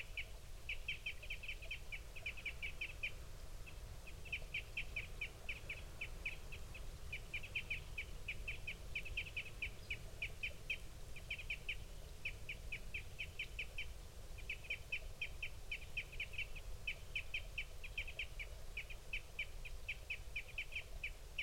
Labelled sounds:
Red Crossbill (Loxia curvirostra)